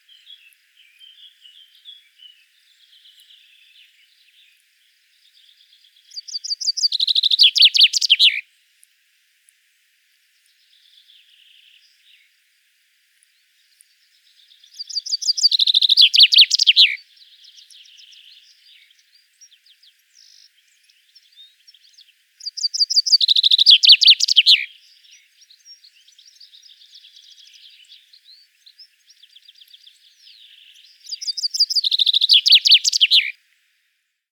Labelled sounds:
Common Chaffinch (Fringilla coelebs)
- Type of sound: song